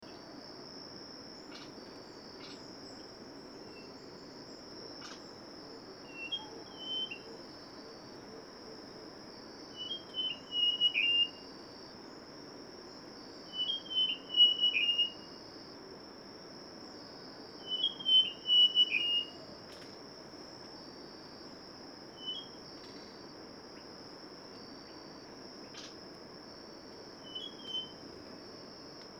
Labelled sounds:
Rusty Mouse-warbler (Origma murina)
- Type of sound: song
- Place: Arfak Mountains, Vogelkop, Papua, Indonesia
- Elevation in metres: 1400
- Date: 2014-12-23 15:53
- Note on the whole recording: Rushing water and people in the background